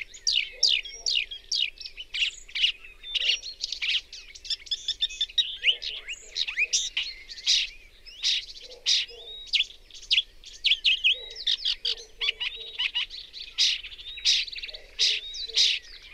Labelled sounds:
Marsh Warbler (Acrocephalus palustris)
- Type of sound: song